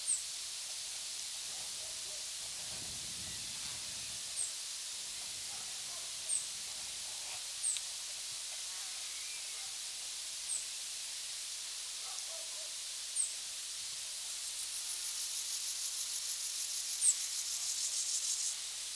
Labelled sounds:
Rock Bunting (Emberiza cia)
- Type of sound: alarm call